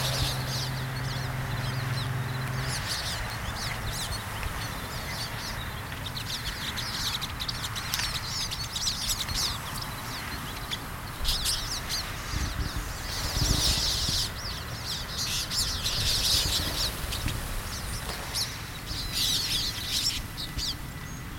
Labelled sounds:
Pine Siskin (Spinus pinus)
- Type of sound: song
- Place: Sandy Hook, Monmouth Co., NJ, United States
- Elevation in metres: 0
- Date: 2020-10-23 08:00